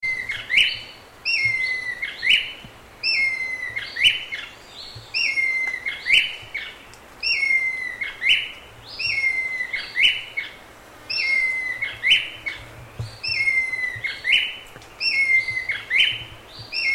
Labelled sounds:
Rufous-tailed Attila (Attila phoenicurus)
- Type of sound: call
- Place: Reserva Biológica do Aguaí, Nova Veneza, Santa Catarina, Brazil
- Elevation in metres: 320
- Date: 2013-11-14 09:00